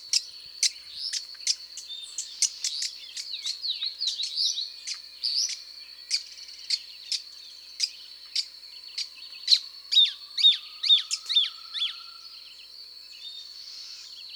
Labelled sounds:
Orange-eyed Thornbird (Phacellodomus erythrophthalmus)